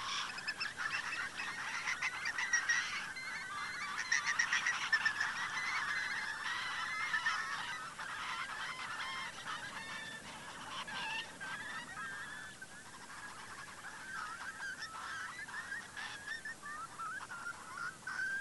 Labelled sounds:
Eurasian Whimbrel (Numenius phaeopus)
- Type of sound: chatter